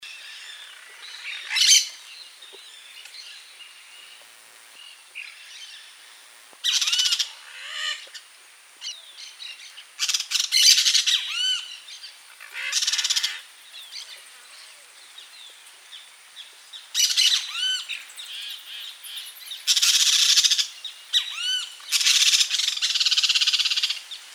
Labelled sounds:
Yellow-chevroned Parakeet (Brotogeris chiriri)
- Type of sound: call
- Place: Estancia El Cutal, Beni Dept, Bolivia
- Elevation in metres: 150
- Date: 2013-09-06 14:30